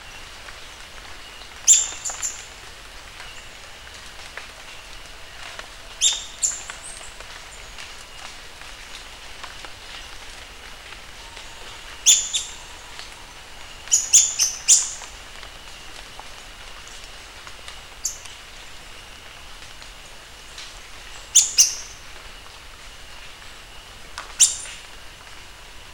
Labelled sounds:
Montane Foliage-gleaner (Anabacerthia striaticollis)
- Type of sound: call
- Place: Sierra de Aroa, Yaracuy, Venezuela
- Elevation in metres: 1400
- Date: 2003-07-24 07:30
- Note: ID certainty 100%. (Archiv. tape 171 side B track 33 seq. A)